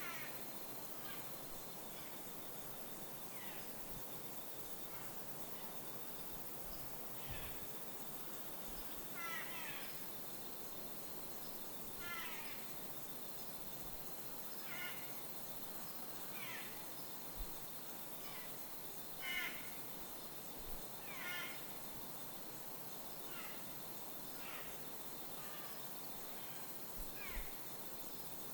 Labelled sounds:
Plush-crested Jay (Cyanocorax chrysops)
- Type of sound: call
- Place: Monte Alegre, Telêmaco Borba, Paraná, Brazil
- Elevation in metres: 850
- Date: 2014-02-20 06:00
- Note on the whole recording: FCF0861 - Fonoteca Casa da Floresta